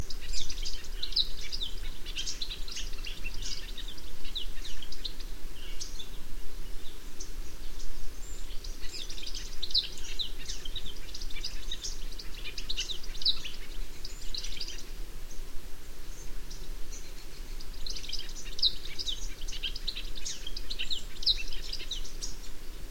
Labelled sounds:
Elegant Euphonia (Chlorophonia elegantissima)
- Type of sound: song
- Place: Cuajimoloyas, Oaxaca, Mexico
- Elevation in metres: 3100
- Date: 2014-02-04 08:30